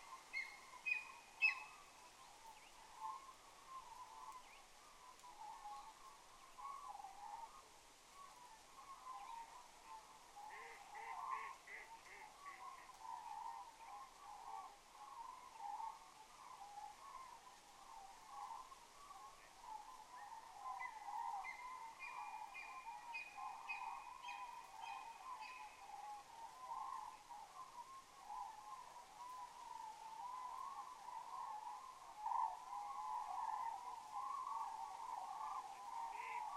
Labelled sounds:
Greater Spotted Eagle (Clanga clanga)
- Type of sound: call